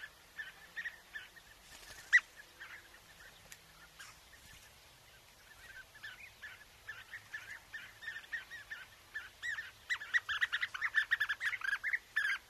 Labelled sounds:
European Bee-eater (Merops apiaster)